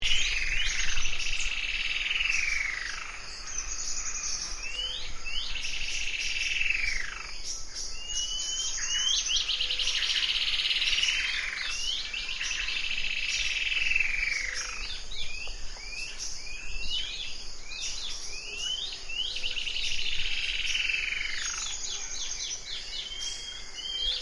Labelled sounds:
Bluish-slate Antshrike (Thamnomanes schistogynus)
- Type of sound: song
- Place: Manu Learning Center, Madre de Dios, Peru
- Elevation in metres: 500
- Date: 2011-06-22 08:18
- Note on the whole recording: Response to playback. 1.5 km from the lodge grounds in advanced secondary forest growth